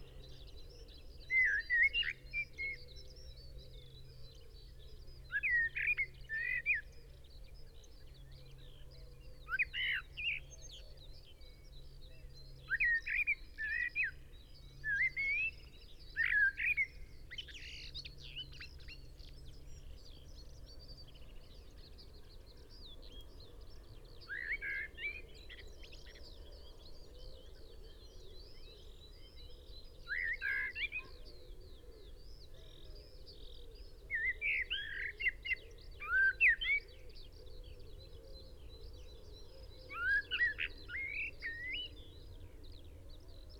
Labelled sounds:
Common Blackbird (Turdus merula)
- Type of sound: song